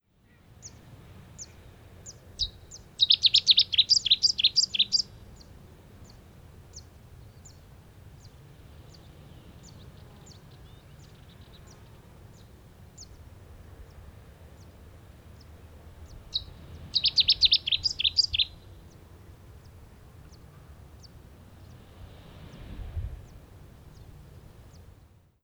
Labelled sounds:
Cetti's Warbler (Cettia cetti)
- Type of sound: song
- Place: Messinia, Peloponnese, Peloponnisos Dytiki Ellada ke Ionio, Greece
- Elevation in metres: 0
- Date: 2017-03-21 10:00